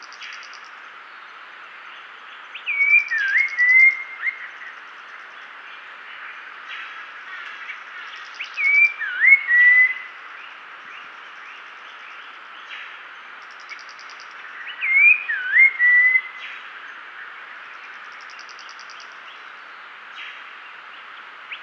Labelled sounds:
Tanzanian Illadopsis (Illadopsis distans)
- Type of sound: song